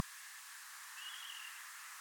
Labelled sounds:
Water Rail (Rallus aquaticus)
- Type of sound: flight call
- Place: Maarn, Utrechtse Heuvelrug, Utrecht, Netherlands
- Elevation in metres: 10
- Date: 2018-05-11 02:00